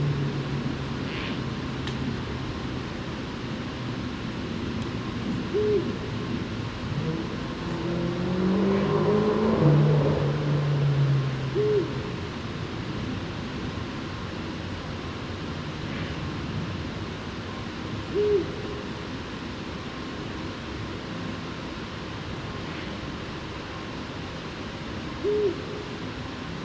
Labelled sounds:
Eurasian Eagle-Owl (Bubo bubo)